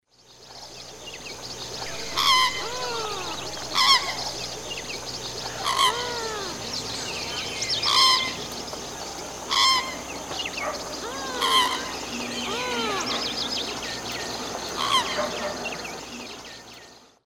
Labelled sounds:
Common Gallinule (Gallinula galeata)
- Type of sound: call
- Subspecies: pauxilla
- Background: Purple Gallinule (lower-pitched “haa” call)
- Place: Manabí: La Segua marsh (Chone lakes), Ecuador
- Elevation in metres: 20